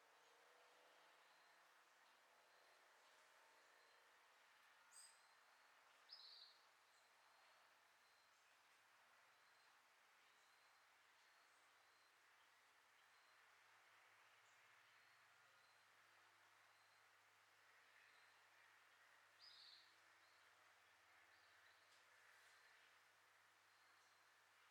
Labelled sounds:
Tropical Kingbird (Tyrannus melancholicus)
- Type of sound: Dawn song